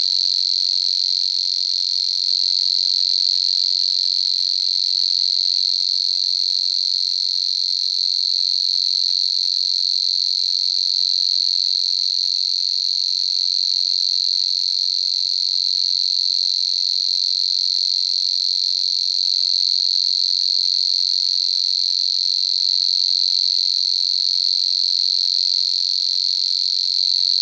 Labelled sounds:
Savi's Warbler (Locustella luscinioides)